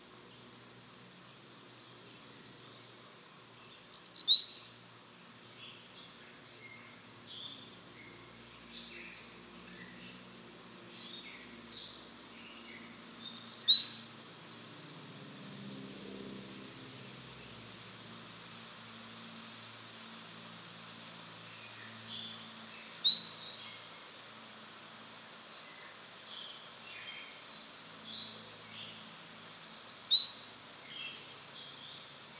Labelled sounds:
Black-throated Green Warbler (Setophaga virens)
- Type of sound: song
- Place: Lancy Brook Wetlands Brookline / Mason, Hillsborough County, New Hampshire, United States
- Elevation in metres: 110
- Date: 2021-06-20 10:30